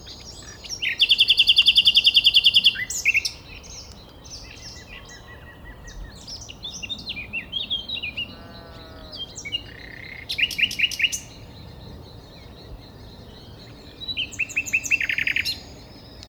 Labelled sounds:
Common Nightingale (Luscinia megarhynchos)
- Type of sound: song